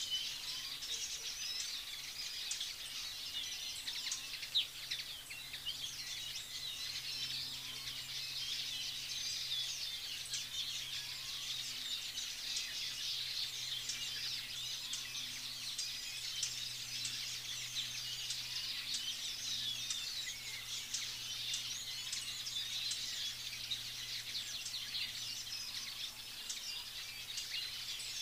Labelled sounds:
Common Linnet (Linaria cannabina)